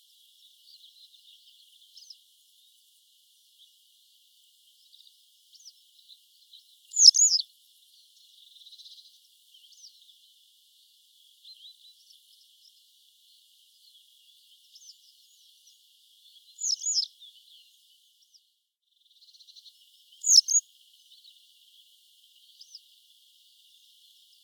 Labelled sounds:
Western Yellow Wagtail (Motacilla flava)
- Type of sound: call